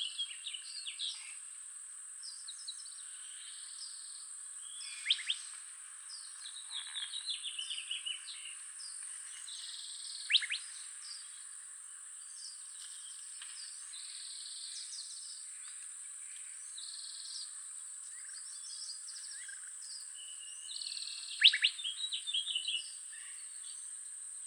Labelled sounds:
Curve-billed Thrasher (Toxostoma curvirostre)
- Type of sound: call